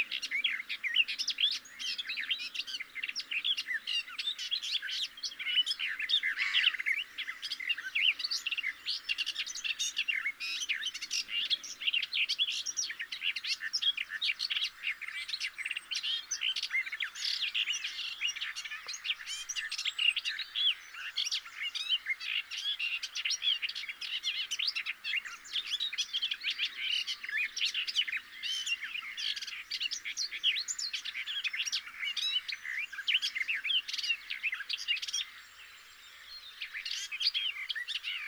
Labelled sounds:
Garden Warbler (Sylvia borin)
- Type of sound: song